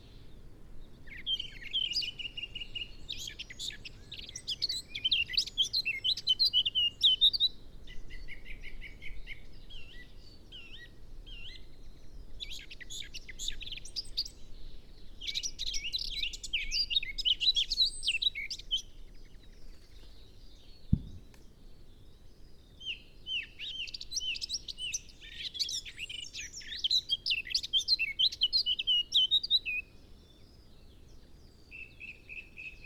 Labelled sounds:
Eurasian Blackcap (Sylvia atricapilla)
- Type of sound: song